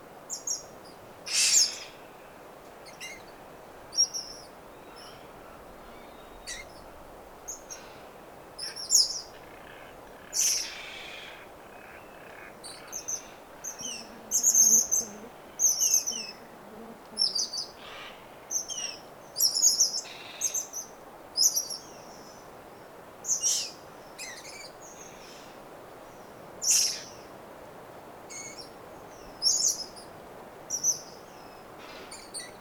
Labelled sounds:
Blue Lorikeet (Vini peruviana)
- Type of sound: song